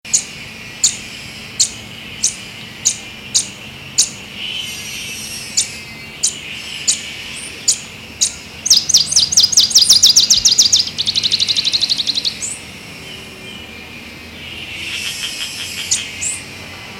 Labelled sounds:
Moustached Brushfinch (Atlapetes albofrenatus)
- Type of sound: song
- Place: Ocana reserve, Colombia
- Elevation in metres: 1600
- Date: 2007-05-16
- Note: One of a pair lacking a distinct moustache